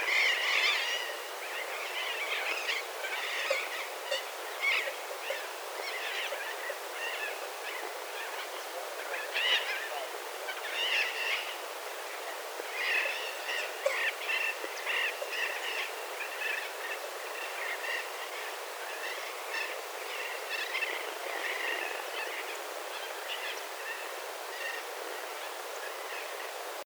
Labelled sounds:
Blue-winged Macaw (Primolius maracana)
- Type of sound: flight call